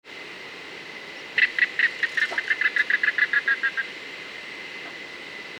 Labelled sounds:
Australasian Darter (Anhinga novaehollandiae)
- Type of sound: call
- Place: Hasties Swamp NP, Atherton Tableland Qld, Australia
- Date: 2011-12-22 13:00